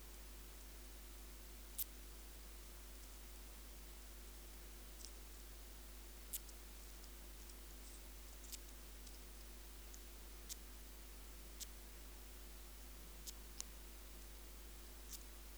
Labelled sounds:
Raymond's Bush-cricket (Yersinella raymondii)
- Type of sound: calling song